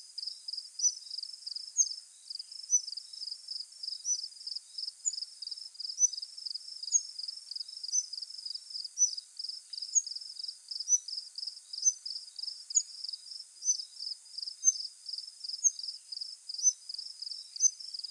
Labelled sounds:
Blue-throated Mountaingem (Lampornis clemenciae)
- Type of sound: song